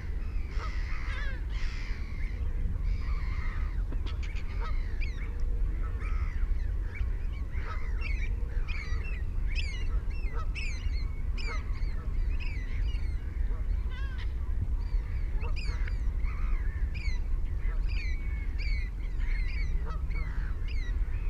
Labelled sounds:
Black-headed Gull (Chroicocephalus ridibundus)